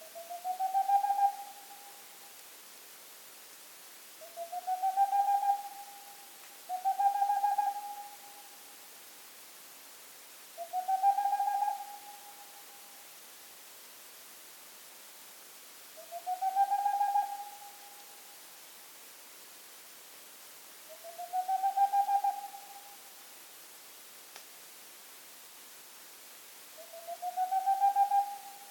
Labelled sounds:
Boreal Owl (Aegolius funereus)
- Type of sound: song